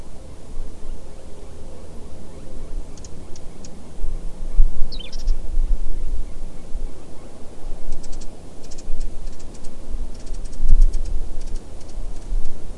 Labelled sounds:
Spinifexbird (Poodytes carteri)
- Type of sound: call, song
- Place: Forster Range, Barkly Shire, Northern Territory, Australia
- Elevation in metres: 550
- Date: 2017-05-26 07:29
- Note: ARU recording. Bird gives several sharp contact calls with a snatch of song in the middle